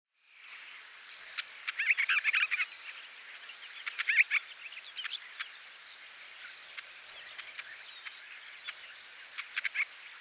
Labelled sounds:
Booted Warbler (Iduna caligata)
- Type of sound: call, song
- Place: Akchi, Alakol lake, Kazakhstan
- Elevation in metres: 360
- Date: 2013-07-08 10:20